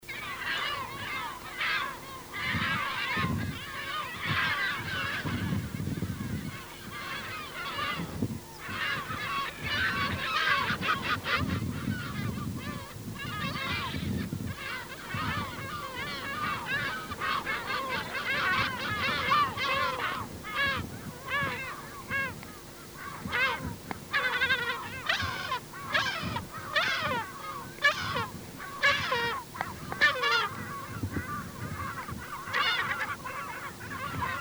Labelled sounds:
Kelp Gull (Larus dominicanus)
- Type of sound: call
- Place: Santa Cruz: Laguna de los Escarchados, Argentina
- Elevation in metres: 740
- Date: 1984-02-11